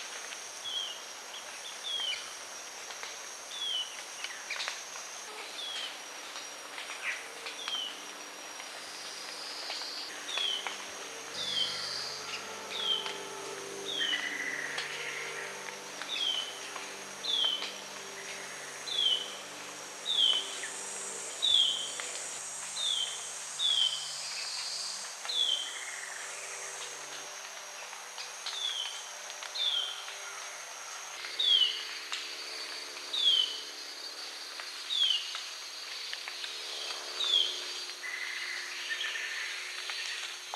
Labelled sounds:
Alagoas Antwren (Myrmotherula snowi)
- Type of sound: song